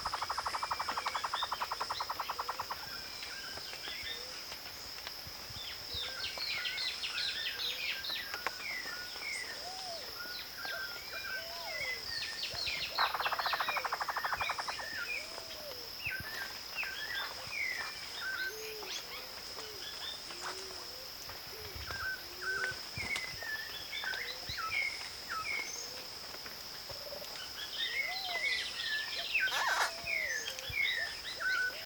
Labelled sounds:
Great Antshrike (Taraba major)